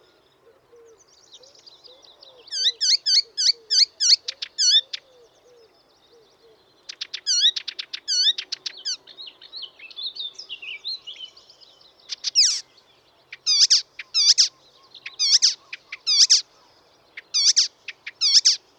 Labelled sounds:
Icterine Warbler (Hippolais icterina)
- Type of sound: song